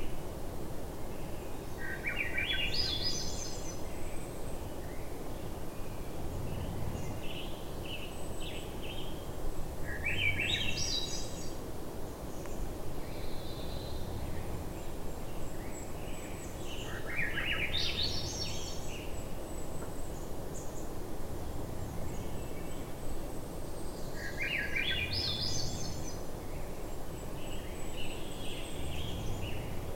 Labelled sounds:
Swainson's Thrush (Catharus ustulatus)
- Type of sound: song